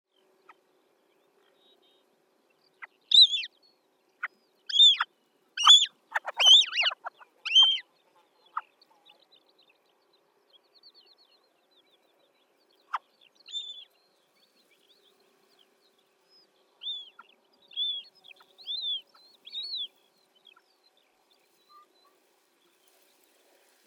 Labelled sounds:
Montagu's Harrier (Circus pygargus)
- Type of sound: Advertising call, begging call, call, flight call
- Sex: male
- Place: Powiat łowicki, województwo łódzkie, Poland
- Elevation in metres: 80
- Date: 2020-05-07 15:00
- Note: Advertising call by male Montagu's Harrier (Circus pygargus) (bringing the food) to juvenile female of Pallid Harrier (Circus macrourus) Beginning from the male with characteristic call while bringing the food, female begging for food and food transfer, flying over temporary rest place by females and males from nearby colony